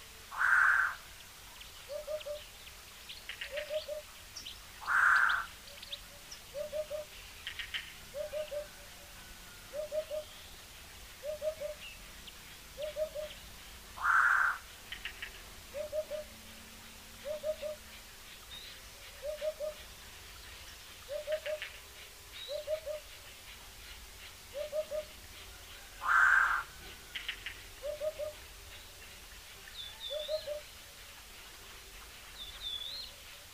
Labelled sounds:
Eurasian Hoopoe (Upupa epops)